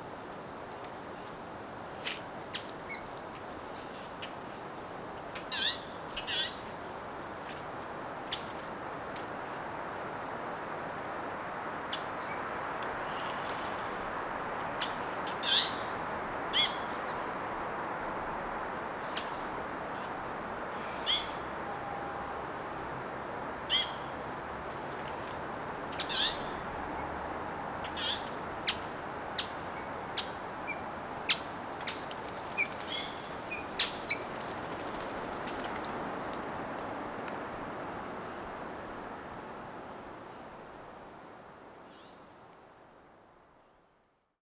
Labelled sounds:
Austral Blackbird (Curaeus curaeus)
- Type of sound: call